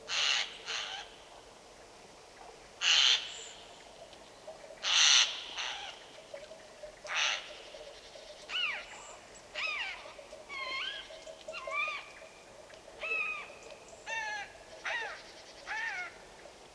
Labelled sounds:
Eurasian Jay (Garrulus glandarius)